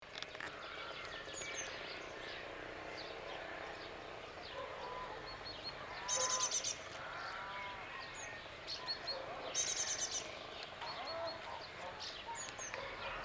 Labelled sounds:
Great Tit (Parus major)
- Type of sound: call
- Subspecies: major
- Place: Toky, Pidvolochys'kyi district, Ternopil's'ka oblast, Ukraine
- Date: 2016-05-23 20:43